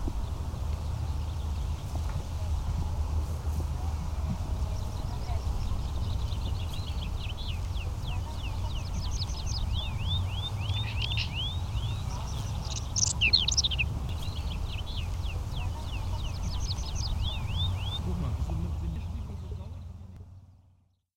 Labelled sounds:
Whinchat (Saxicola rubetra)
- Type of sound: song